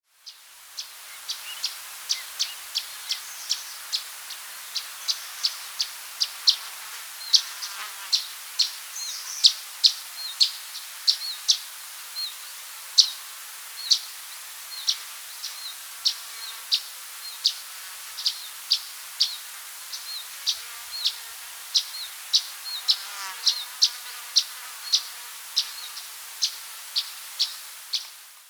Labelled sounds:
Tickell's Leaf Warbler (Phylloscopus affinis)
- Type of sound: call
- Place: Kaghan valley, Pakistan
- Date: 1996-07-08